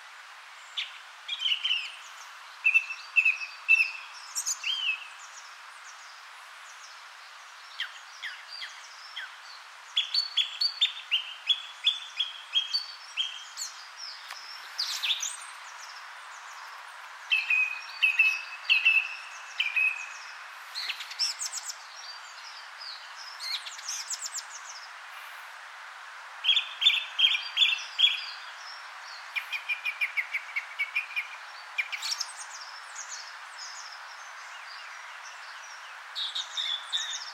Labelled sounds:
Song Thrush (Turdus philomelos)
- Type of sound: song